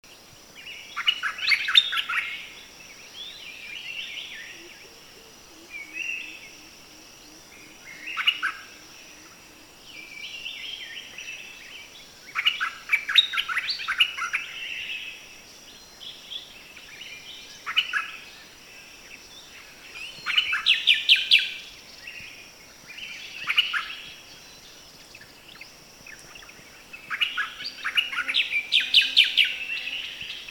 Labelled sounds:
Stripe-throated Bulbul (Pycnonotus finlaysoni)
- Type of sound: song
- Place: Kaeng Krachan National Park, KM 7-12, Phetchaburi, Thailand
- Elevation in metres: 340
- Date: 2014-03-15 07:00